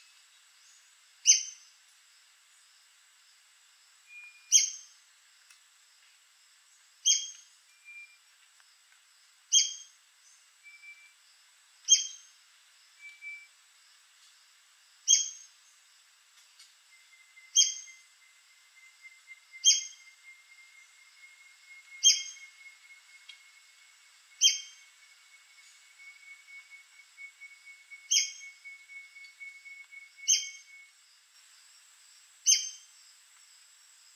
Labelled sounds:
Southern Nightingale-Wren (Microcerculus marginatus)
- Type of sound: song